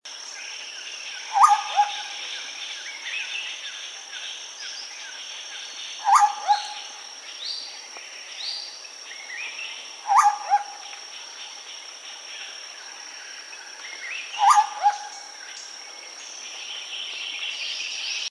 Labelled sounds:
Large Scimitar Babbler (Erythrogenys hypoleucos)
- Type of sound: song
- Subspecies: tickelli
- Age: adult
- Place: Phong Nha-Ke Bang National Park, Vietnam
- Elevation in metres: 130
- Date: 2023-03-08 08:00